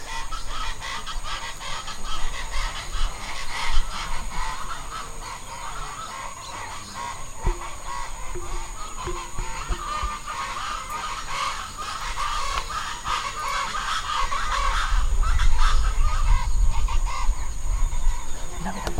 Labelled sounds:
Chestnut-winged Chachalaca (Ortalis garrula)
- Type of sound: song
- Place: San José de Uré, San José de Uré, Córdoba, Colombia
- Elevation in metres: 80
- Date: 2016-08-17 07:00
- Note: Same group as